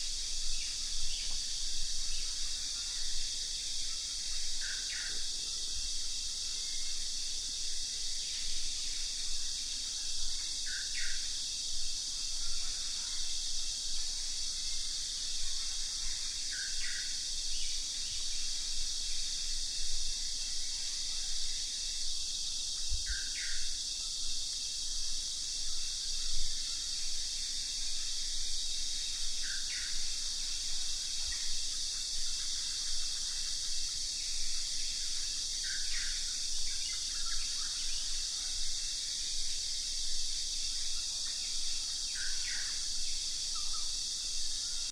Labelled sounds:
White-bearded Greenbul (Criniger ndussumensis)
- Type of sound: song